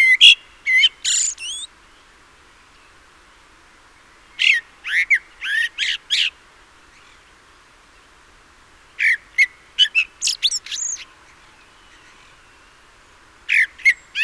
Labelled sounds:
Common Blackbird (Turdus merula)
- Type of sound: song